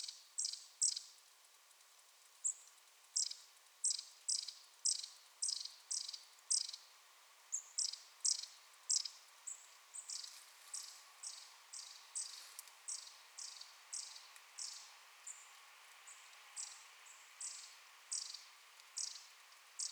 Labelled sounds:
Long-tailed Tit (Aegithalos caudatus)